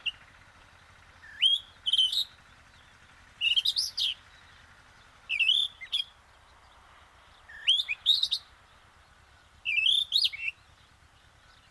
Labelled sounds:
Rufous-tailed Scrub Robin (Cercotrichas galactotes)
- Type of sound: song